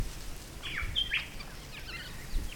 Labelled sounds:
Samoan Triller (Lalage sharpei)
- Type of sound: call
- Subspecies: tenebrosa
- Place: A'opo Forest Preserve, Mt. Silisili, Gaga'ifomauga, Savai'i, Western Samoa
- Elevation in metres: 1600
- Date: 2014-02-15 16:30
- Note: Individual seen feeding in low shrub in lava flow area near camp